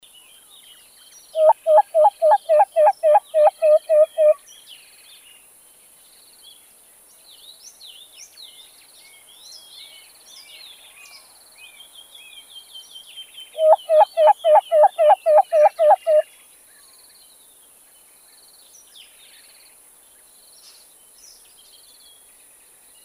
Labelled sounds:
Acacia Pied Barbet (Tricholaema leucomelas)
- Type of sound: duet
- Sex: female, male
- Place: Eastern Cape - Location unknown, South Africa
- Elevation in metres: 250
- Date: 1964-04-14 09:00